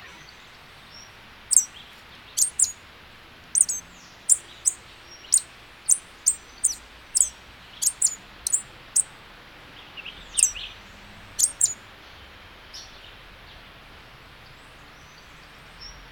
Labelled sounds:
Vervain Hummingbird (Mellisuga minima)
- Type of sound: Song
- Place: Santo Domingo Botanical Gardens, Santo Domingo, Dominican Republic
- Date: 2012-03-17